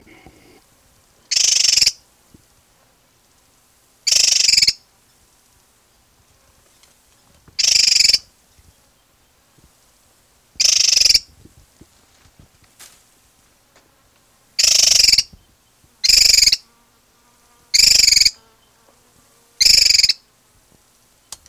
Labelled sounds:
Brown-rumped Tapaculo (Scytalopus latebricola)
- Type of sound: call
- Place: Santa Marta Lorenzo road, Magdalena, Colombia
- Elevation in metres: 500
- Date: 1994-01-03 06:00
- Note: ID certainty 100%. (Archiv. tape 24 side B track 3 seq. A)